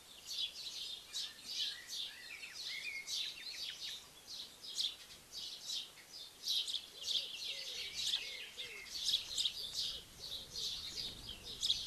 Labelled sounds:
House Sparrow (Passer domesticus)